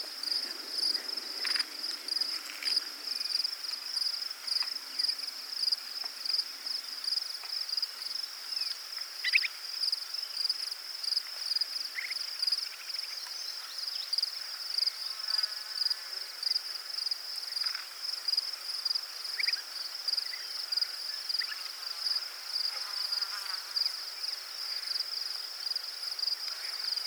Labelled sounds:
Upland Sandpiper (Bartramia longicauda)